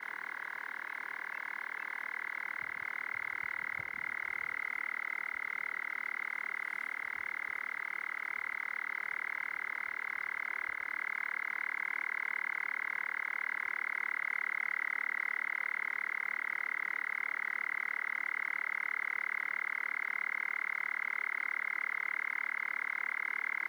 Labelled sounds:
Long-tailed Nightjar (Caprimulgus climacurus)
- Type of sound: song
- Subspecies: climacurus
- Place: Lompoul, Louga Region, Senegal
- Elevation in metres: 20
- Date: 2017-03-10 23:00
- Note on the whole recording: First 5-10 seconds not recorded. Edge of dunes and savanna; almost full moon. Different bird than XC360168